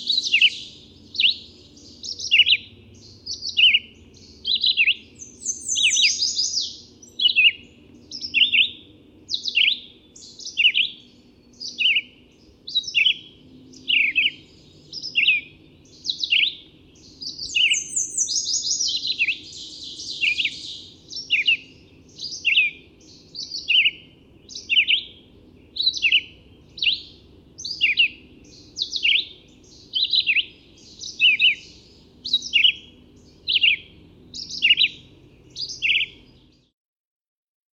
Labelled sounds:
Red-eyed Vireo (Vireo olivaceus)
- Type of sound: song